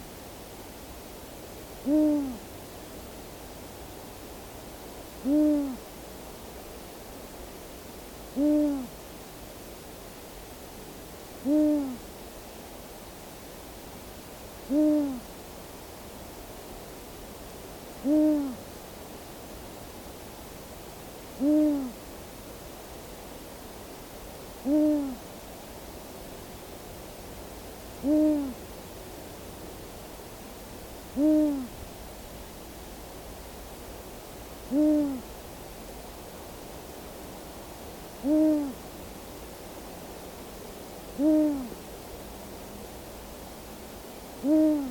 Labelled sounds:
Long-eared Owl (Asio otus)
- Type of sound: song